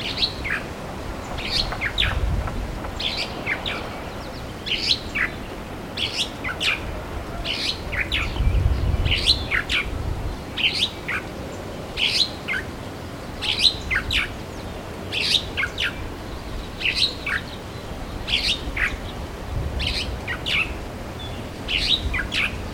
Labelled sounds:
San Cristobal Mockingbird (Mimus melanotis)
- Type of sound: song